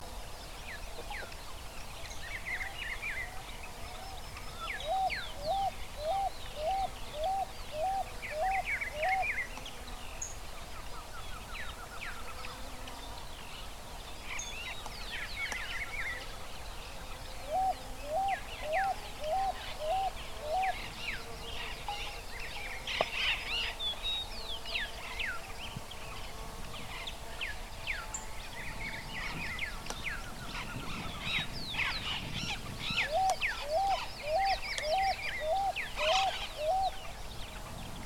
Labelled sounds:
Picui Ground Dove (Columbina picui)
- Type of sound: song
- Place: Canudos, Bahia, Brazil
- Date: 2004-01-26 06:30
- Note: ID certainty 100%. (Archiv. tape 302 side A track 3 seq. A)